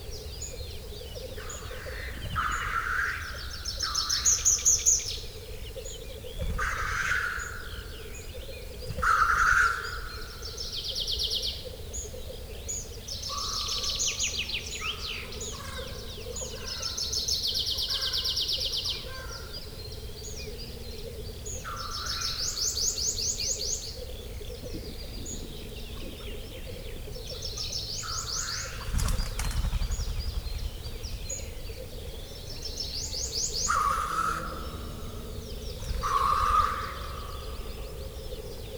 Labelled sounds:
Black Grouse (Lyrurus tetrix)
- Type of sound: song